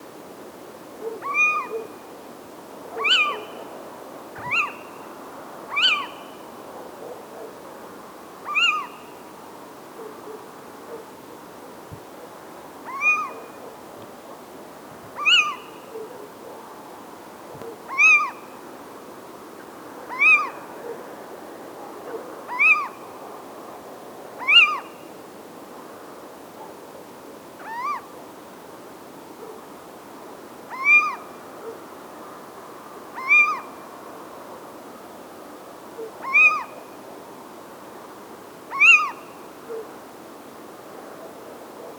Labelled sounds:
Little Owl (Athene noctua)
- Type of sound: call
- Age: adult
- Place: Conceição de Tavira, Tavira, Faro, Portugal
- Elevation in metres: 60
- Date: 2020-01-11 22:30